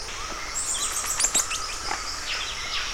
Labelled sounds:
Rufous-breasted Hermit (Glaucis hirsutus)
- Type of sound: call
- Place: La Mision Limestone hills, Falcon 50 -, Venezuela
- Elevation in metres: 300
- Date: 1997-02-01 07:00